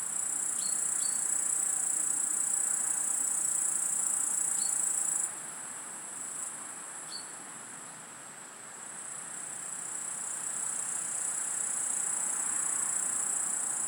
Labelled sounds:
Common Chaffinch (Fringilla coelebs)